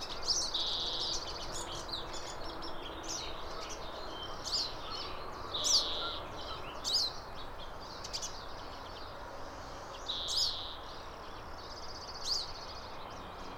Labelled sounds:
Pine Siskin (Spinus pinus)
- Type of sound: song